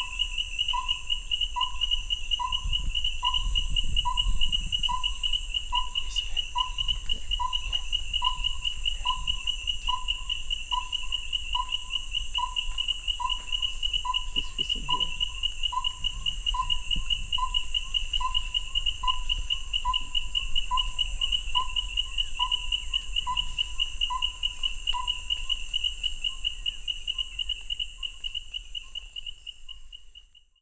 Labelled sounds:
Red-rumped Tinkerbird (Pogoniulus atroflavus)
- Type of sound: song